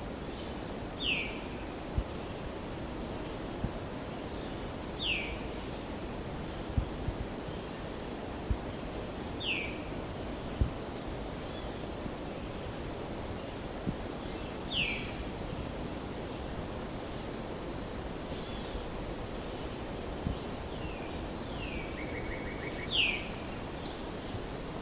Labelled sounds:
Veery (Catharus fuscescens)
- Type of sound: call